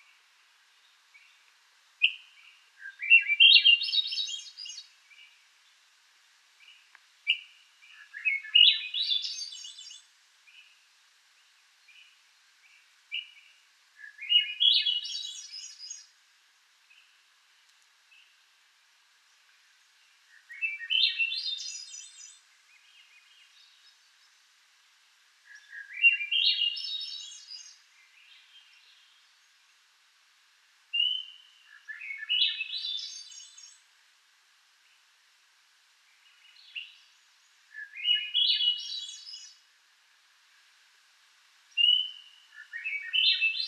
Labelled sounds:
Swainson's Thrush (Catharus ustulatus)